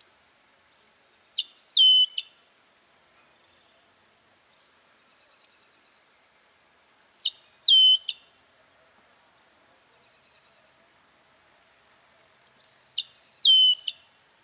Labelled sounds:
Rufous-winged Sparrow (Peucaea carpalis)
- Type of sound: song